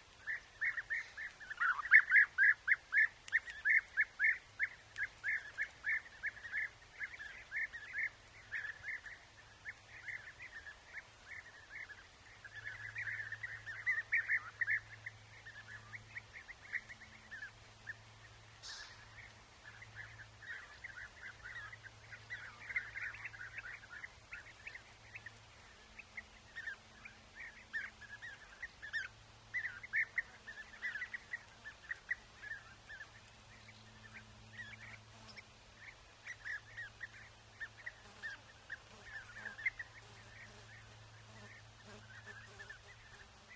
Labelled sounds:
European Bee-eater (Merops apiaster)